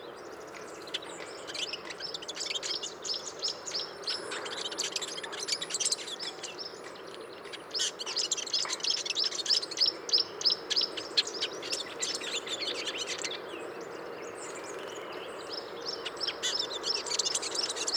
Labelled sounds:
Tacazze Sunbird (Nectarinia tacazze)
- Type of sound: call, song
- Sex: male
- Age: adult
- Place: Addis Ababa, Ethiopia
- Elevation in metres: 2300
- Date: 2023-05-04 10:30